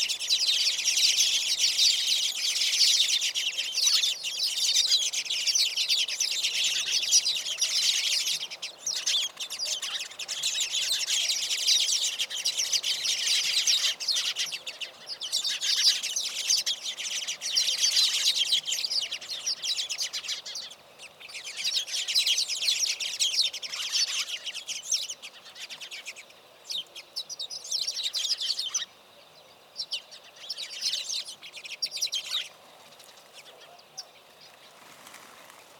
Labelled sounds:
Spanish Sparrow (Passer hispaniolensis)
- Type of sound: call